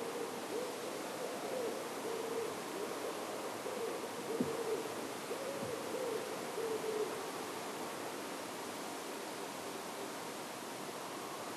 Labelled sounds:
Common Wood Pigeon (Columba palumbus)
- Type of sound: song